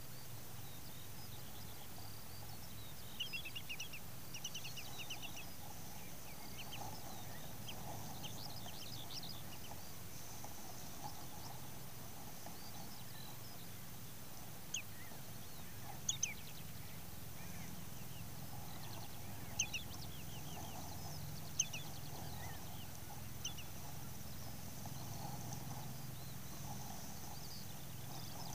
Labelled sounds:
Lesser Yellowlegs (Tringa flavipes)
- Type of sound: nocturnal flight call
- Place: Coddstown, Wexford, County Wexford, Ireland
- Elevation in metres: 0
- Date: 2022-04-19 03:00